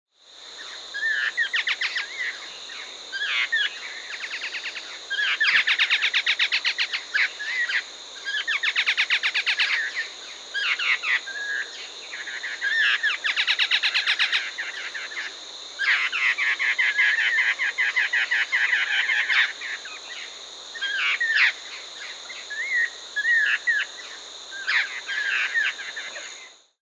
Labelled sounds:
Orange-billed Babbler (Argya rufescens)
- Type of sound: call
- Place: Kudawa area, Sri Lanka
- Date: 2016-03-31 8:00